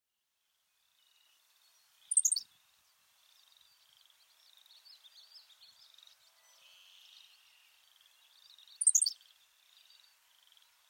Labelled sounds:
Henslow's Sparrow (Centronyx henslowii)
- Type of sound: song
- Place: Rollins Savanna Forest Preserve, Lake County, Illinois, United States
- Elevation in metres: 240
- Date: 2019-05-23 19:30